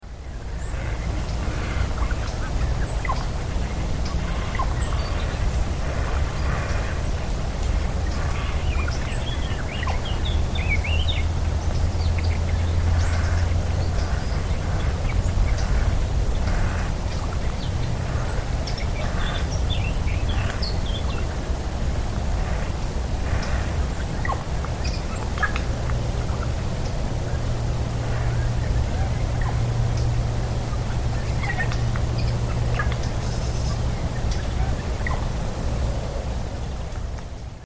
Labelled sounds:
Eurasian Jay (Garrulus glandarius)
- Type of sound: call
- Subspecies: glandarius
- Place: Marais de l'Etournel, Pougny, Ain, France
- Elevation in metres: 340
- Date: 2012-09-18 13:00
- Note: Various grunting, babbling, whistling calls by small group (3-5 birds together)